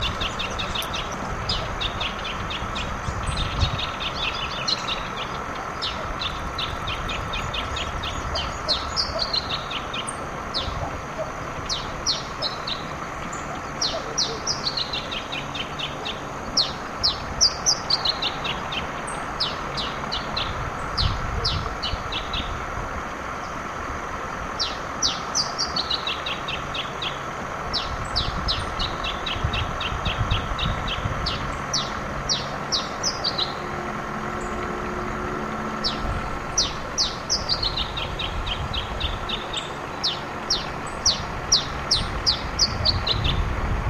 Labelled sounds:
Southern Yellowthroat (Geothlypis velata)
- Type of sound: song
- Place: Laguna del Diario, Maldonado, Departamento de Maldonado, Uruguay
- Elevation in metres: 0
- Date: 2017-04-15 09:25
- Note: Recorded at a range of about 7 meters in a yard with thick bushes near the edge of the laguna. Also photographed. Equipment: Sony PCM-M10 recorder and a Sennheiser ME67 microphone. Edits to the file: trimmed